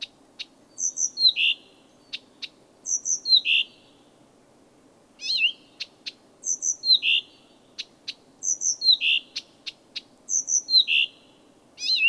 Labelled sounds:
Blyth's Reed Warbler (Acrocephalus dumetorum)